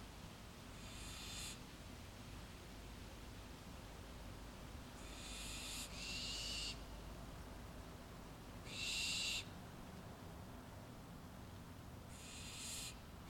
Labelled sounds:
Western Barn Owl (Tyto alba)
- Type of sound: begging call